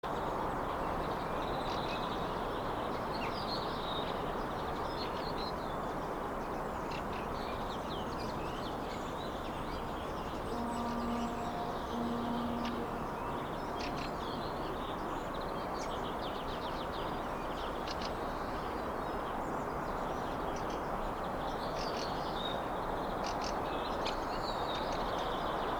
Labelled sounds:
European Greenfinch (Chloris chloris)
- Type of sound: call
- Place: Cheboksary, Gorod Cheboksary, Chuvashia Republic, Russian Federation
- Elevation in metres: 190
- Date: 2021-04-11 08:00